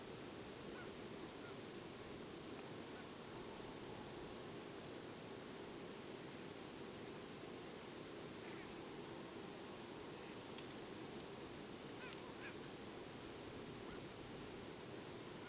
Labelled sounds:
Ruff (Calidris pugnax)
- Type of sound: nocturnal flight call
- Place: Belz, Morbihan, Bretagne, France
- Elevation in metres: 10
- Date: 2020-10-12 01:00
- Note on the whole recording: probably Ruff in night migration (ID by Magnus Robb, not certain) - very rare night calls